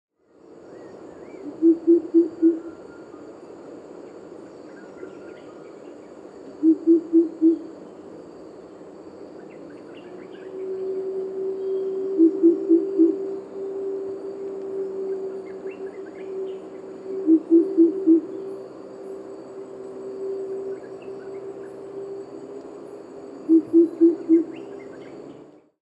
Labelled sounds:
Greater Coucal (Centropus sinensis)
- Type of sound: song
- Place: River trail. Taman Negara, Pahang, Malaysia
- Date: 2014-05-31 18:00